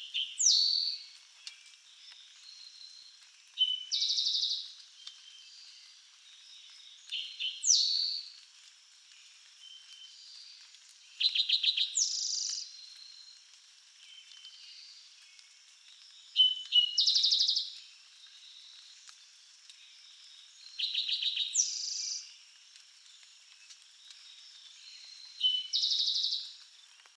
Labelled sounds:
Spotted Towhee (Pipilo maculatus)
- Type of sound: song